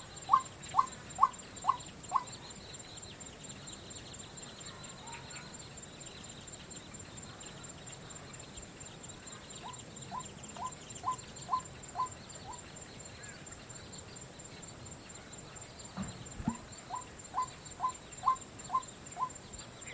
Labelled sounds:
White-breasted Waterhen (Amaurornis phoenicurus)
- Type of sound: call